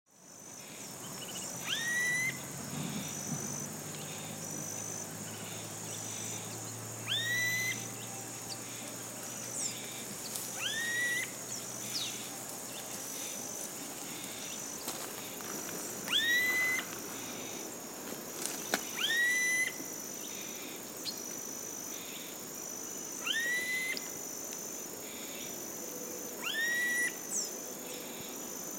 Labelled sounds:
Smooth-billed Ani (Crotophaga ani)
- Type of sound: call
- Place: ACM Riberas del Zamora, Limón Indanza, Morona Santiago, Ecuador
- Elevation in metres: 800
- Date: 2014-03-21 15:00